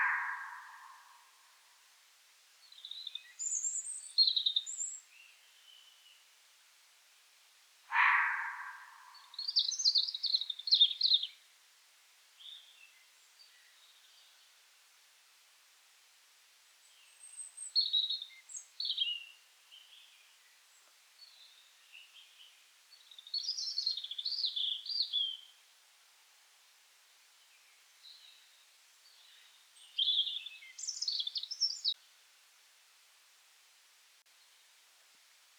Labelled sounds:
European Robin (Erithacus rubecula)
- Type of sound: song